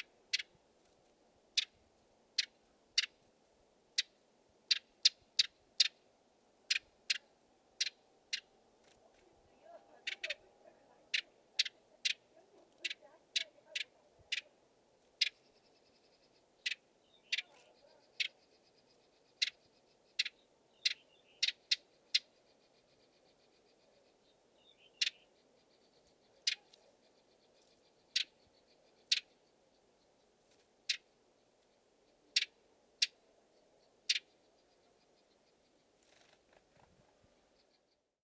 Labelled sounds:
Tristram's Warbler (Curruca deserticola)
- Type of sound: alarm call